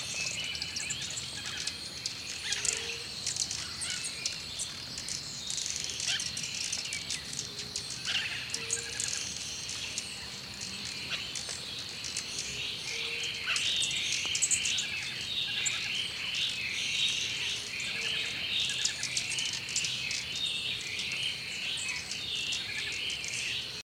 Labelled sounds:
Lesser Violetear (Colibri cyanotus)
- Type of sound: call